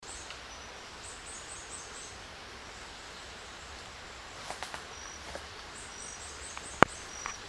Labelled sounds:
Blue-throated Sapphire (Chlorestes eliciae)
- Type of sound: call
- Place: Cerro Guanacaure, Dept. of Choluteca, Honduras
- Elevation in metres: 850
- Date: 2015-12-13 07:00